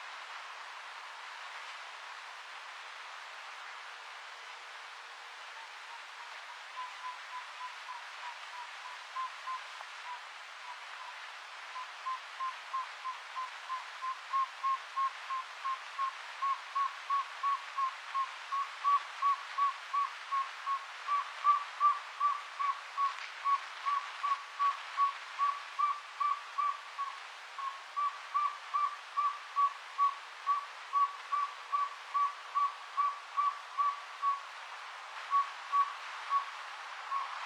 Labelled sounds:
Northern Saw-whet Owl (Aegolius acadicus)
- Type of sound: song